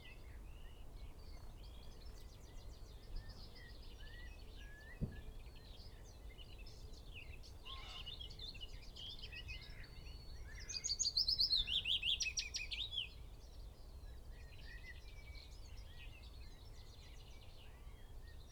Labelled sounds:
Willow Warbler (Phylloscopus trochilus)
- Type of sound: song